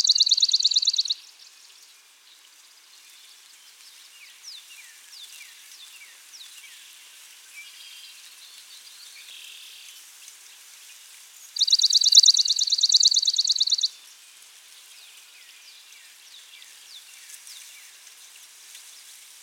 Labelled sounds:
Swamp Sparrow (Melospiza georgiana)
- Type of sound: song